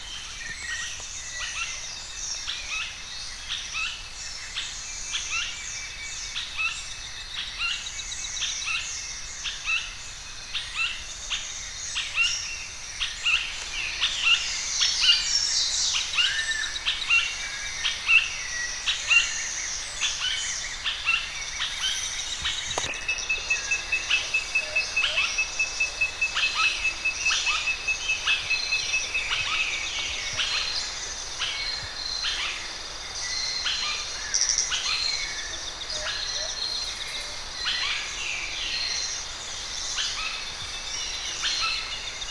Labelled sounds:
White-eyed Foliage-gleaner (Automolus leucophthalmus)
- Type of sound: call
- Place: Boa Nova humid area, Bahia, Brazil
- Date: 2004-02-06 05:30
- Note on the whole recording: ID certainty 100%. (Archiv. tape 308 side B track 10 seq. B)